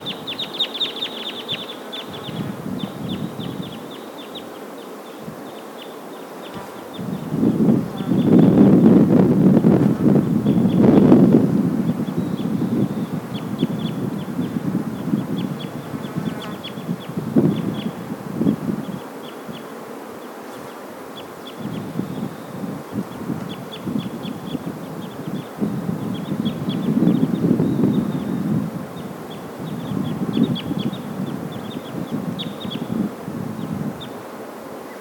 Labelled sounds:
Red Crossbill (Loxia curvirostra)
- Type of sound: flight call
- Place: Wildhorse Meadow, San Bernardino Mountains, San Bernardino County, California, United States
- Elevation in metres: 2700
- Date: 2019-08-03 16:47
- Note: Type 2 songs recorded at the edge of a meadow in an area with lodgepole pine, white fir, western juniper, and Jeffrey pine. Equipment: Sony PCM-M10 and a Sennheiser ME67. Edits: trimmed and normalized to -3 dB